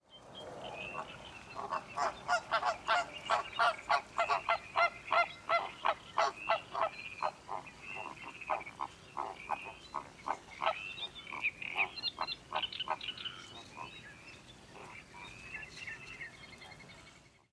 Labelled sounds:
Greater Flamingo (Phoenicopterus roseus)
- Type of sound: call
- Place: Villeneuve-lès-Maguelone, Hérault, Occitanie, France
- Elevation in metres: 0
- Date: 2020-06-16 01:30
- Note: nocturnal activity during NFC recording